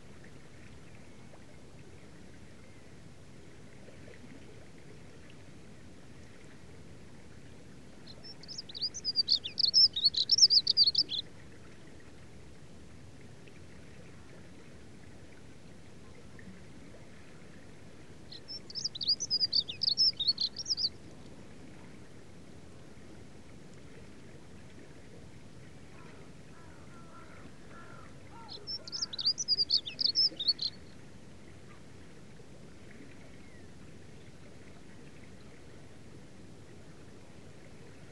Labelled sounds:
Dunnock (Prunella modularis)
- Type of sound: song